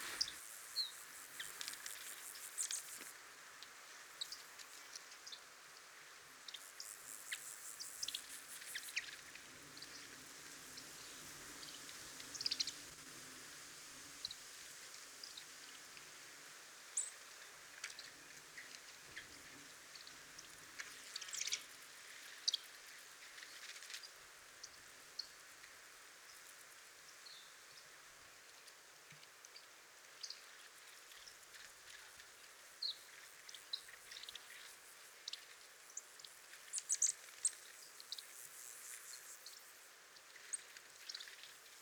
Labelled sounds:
Pine Bunting (Emberiza leucocephalos)
- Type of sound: alarm call, call, flight call
- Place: Tosontsengel, Zavkhan, Mongolia
- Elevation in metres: 2100
- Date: 2022-09-07 14:00